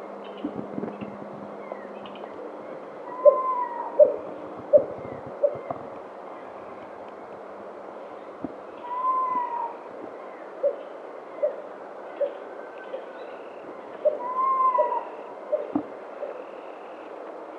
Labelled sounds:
Mottled Owl (Strix virgata)